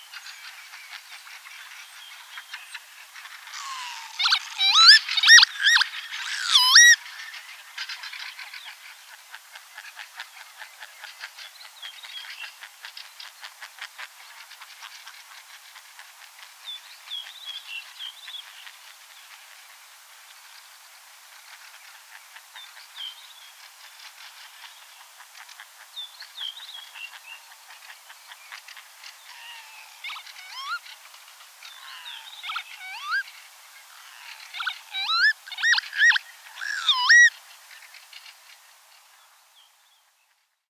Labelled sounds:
Northern Lapwing (Vanellus vanellus)